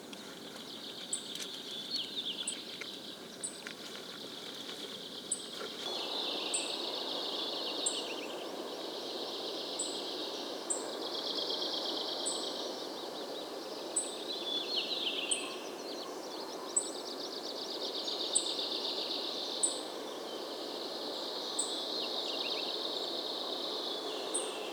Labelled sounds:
Yellow-browed Bunting (Emberiza chrysophrys)